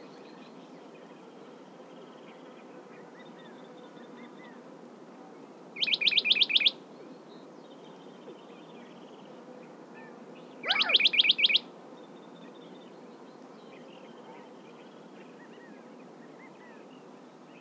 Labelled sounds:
Oak Titmouse (Baeolophus inornatus)